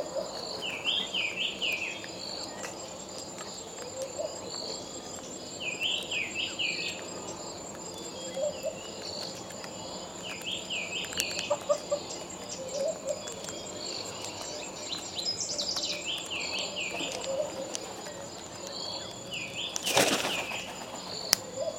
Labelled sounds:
White-browed Scrub Robin (Cercotrichas leucophrys)
- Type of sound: call